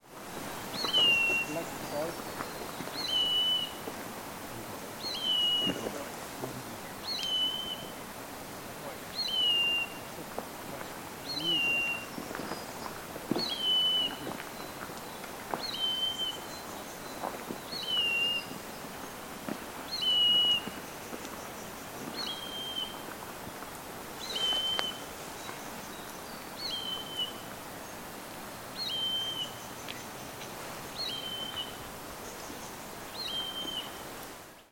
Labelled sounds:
Rufous-backed Honeyeater (Ptiloprora guisei)
- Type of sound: song
- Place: Tari Gap, above 'Ambua Lodge', Southern Highlands, Papua New Guinea
- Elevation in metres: 2700
- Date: 2010-09-17 09:30